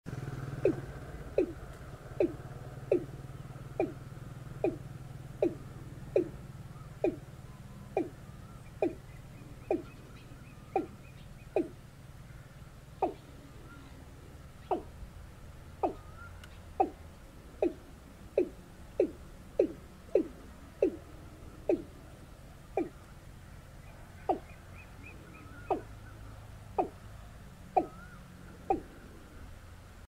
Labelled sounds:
Watercock (Gallicrex cinerea)
- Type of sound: song
- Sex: male
- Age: adult
- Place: Sekinchan, Selangor, Malaysia
- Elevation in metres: 10
- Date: 2021-03-20 18:00